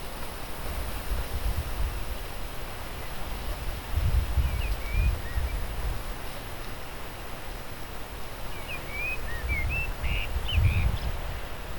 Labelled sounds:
Common Blackbird (Turdus merula)
- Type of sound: song
- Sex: male
- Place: O Morrazo (near Bueu), Pontevedra, Galicia, Spain
- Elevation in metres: 0
- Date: 2023-05-11 19:15